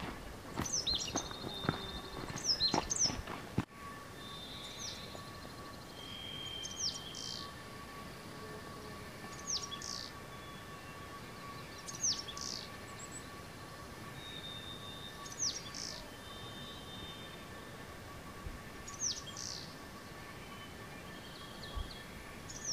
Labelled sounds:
Boreal Chickadee (Poecile hudsonicus)